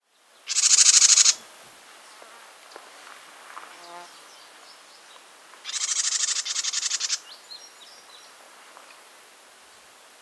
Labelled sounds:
House Wren (Troglodytes aedon)
- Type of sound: call
- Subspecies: parkmanii
- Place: Sherburne NWR, Sherburne, Minnesota, United States
- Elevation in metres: 300
- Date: 2018-07-29 12:48
- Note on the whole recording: Popped up from bushes as I was listening to a recording of Warbling Vireo